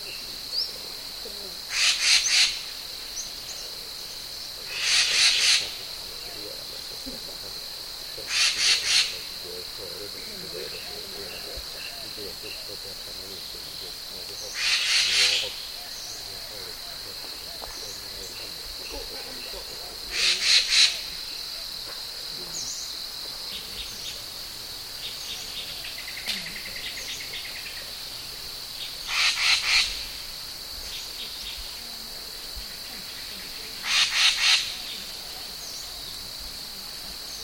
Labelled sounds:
Racket-tailed Treepie (Crypsirina temia)
- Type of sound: call